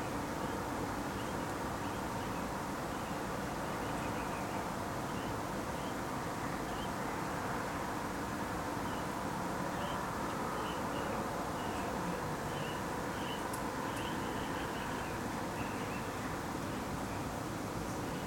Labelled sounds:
Sandwich Tern (Thalasseus sandvicensis)
- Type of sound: nocturnal flight call
- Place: Dunkerque, Nord, Hauts-de-France, France
- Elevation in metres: 10
- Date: 2020-05-21 23:09